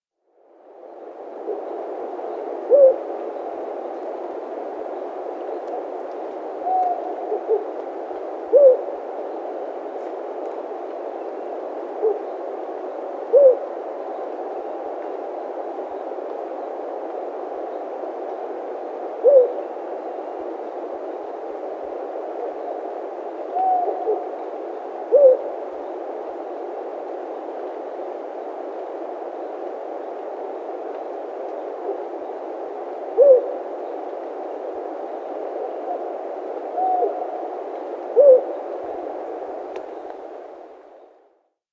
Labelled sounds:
Rufous-banded Owl (Strix albitarsis)
- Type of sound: song
- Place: Abra Patricia road, San Martín, Peru
- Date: 2007-12-30 05:45
- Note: ID certainty 100%. (Archiv. tape 523 side A track 170 seq. A)